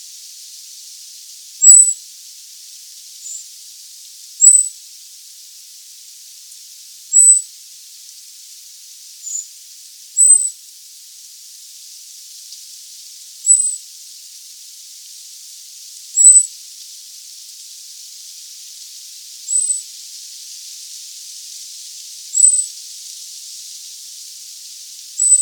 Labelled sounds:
Common Blackbird (Turdus merula)
- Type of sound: call